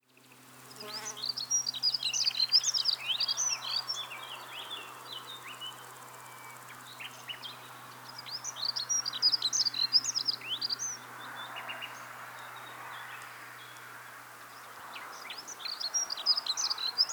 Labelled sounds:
Dunnock (Prunella modularis)
- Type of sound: song
- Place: Labarthe-Bleys, Tarn, Occitanie, France
- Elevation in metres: 170
- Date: 2017-06-11 17:00
- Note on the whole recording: Same bird as XC396970. Also Omocestus rufipes grasshopper in the background. High-pass filtered (1100Hz, 6dB)